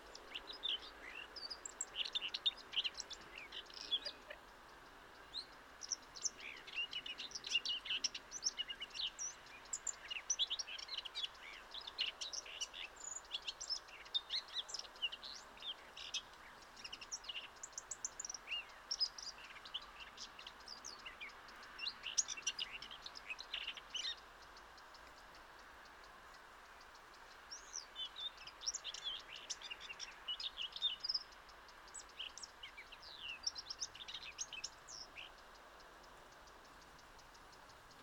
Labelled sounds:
Common Whitethroat (Curruca communis)
- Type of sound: subsong